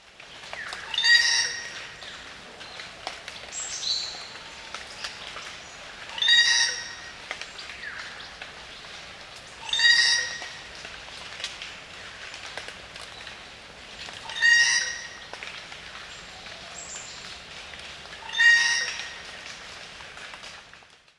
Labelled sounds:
Rufous Treepie (Dendrocitta vagabunda)
- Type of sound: song
- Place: Bardia National Park, Bheri, Mid-Western Region, Nepal
- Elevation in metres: 160
- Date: 2013-01-08 09:30